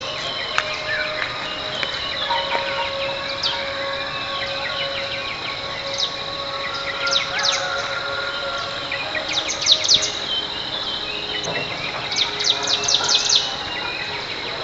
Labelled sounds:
Rufescent Prinia (Prinia rufescens)
- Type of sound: call, song
- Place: Lao Cai, Vietnam
- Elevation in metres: 160
- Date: 2009-04-07 05:00